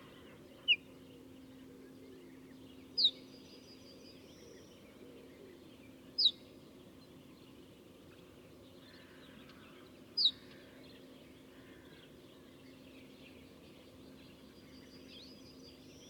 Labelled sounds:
Ortolan Bunting (Emberiza hortulana)